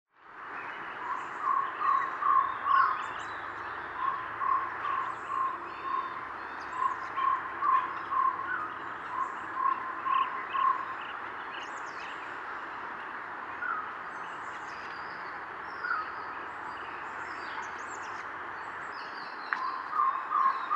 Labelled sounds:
Chestnut-backed Owlet (Glaucidium castanotum)
- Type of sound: song
- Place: Kitulgala tea plantations, Sri Lanka
- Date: 2016-03-21 16:00